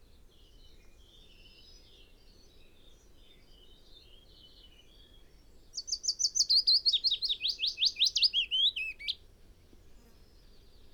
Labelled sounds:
Willow Warbler (Phylloscopus trochilus)
- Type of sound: song